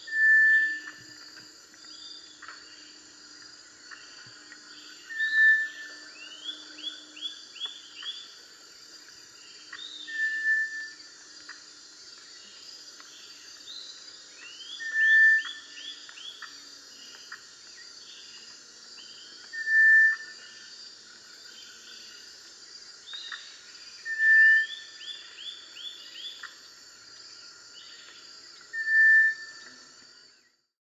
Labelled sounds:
Cinereous Tinamou (Crypturellus cinereus)